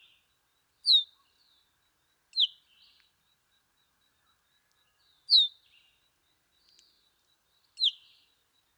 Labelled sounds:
Elegant Euphonia (Chlorophonia elegantissima)
- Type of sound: call
- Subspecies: elegantissima
- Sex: female, male
- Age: adult
- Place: San Pablo Etla, San Pablo Etla, Oaxaca, Mexico
- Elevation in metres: 1900
- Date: 2021-04-16 08:30